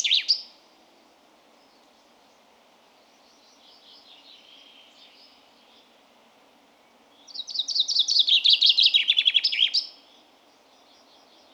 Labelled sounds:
Common Chaffinch (Fringilla coelebs)
- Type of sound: song